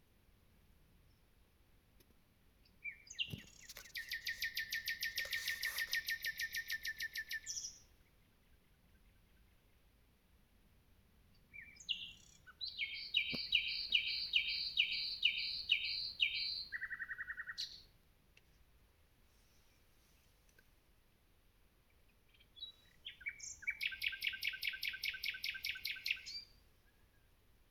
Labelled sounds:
Common Nightingale (Luscinia megarhynchos)
- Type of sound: song